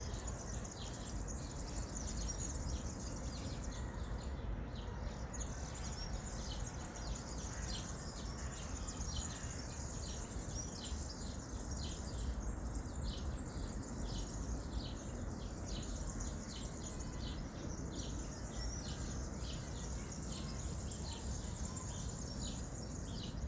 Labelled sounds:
European Serin (Serinus serinus)
- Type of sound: call, song
- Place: Cosenza, Provincia di Cosenza, Calabria, Italy
- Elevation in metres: 240
- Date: 2022-04-14 18:56